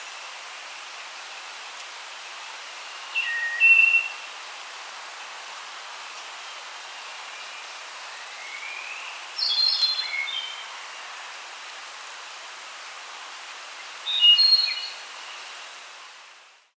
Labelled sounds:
Ruddy-capped Nightingale-Thrush (Catharus frantzii)
- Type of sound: song